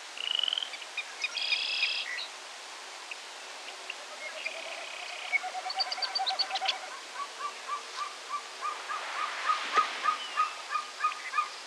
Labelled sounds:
Golden Eagle (Aquila chrysaetos)
- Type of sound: call
- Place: Sweet Grass, Toole County, Montana, United States
- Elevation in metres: 1000
- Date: 2015-05-12 15:35